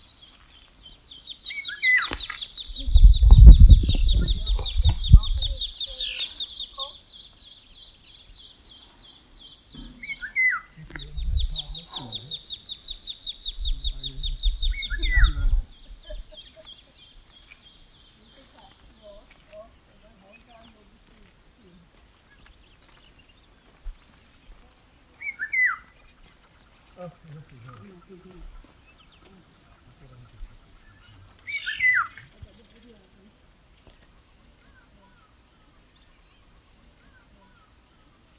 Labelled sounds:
Collared Palm Thrush (Cichladusa arquata)
- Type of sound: song
- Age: adult
- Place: Caia, Sofala, Mozambique
- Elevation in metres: 30
- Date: 2019-12-13 05:30